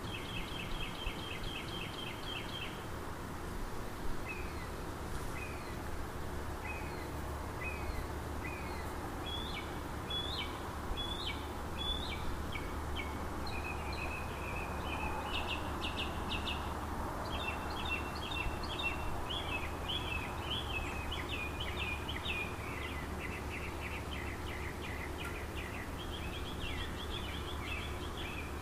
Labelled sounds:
Northern Mockingbird (Mimus polyglottos)
- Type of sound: song